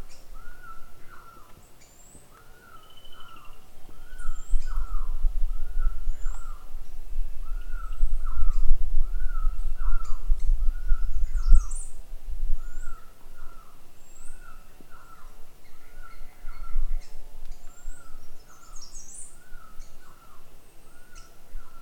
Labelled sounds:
White-lored Warbler (Myiothlypis conspicillata)
- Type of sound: song